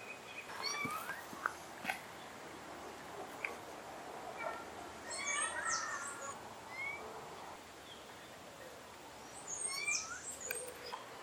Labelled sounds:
Rufous-bellied Thrush (Turdus rufiventris)
- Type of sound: call
- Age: adult
- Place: Cristianópolis, Fazenda Marco Polo - Goiás, Brazil
- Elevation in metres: 800
- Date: 2022-07-09 8:01